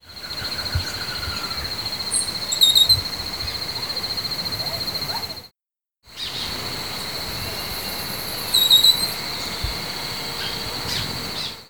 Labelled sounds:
Cinnamon Becard (Pachyramphus cinnamomeus)
- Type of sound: call
- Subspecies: cinnamomeus
- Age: adult
- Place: Cacique Térama Natural reserve, vereda Térama, El Peñón, Cundinamarca, Colombia
- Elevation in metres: 1600
- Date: 2021-05-09 13:40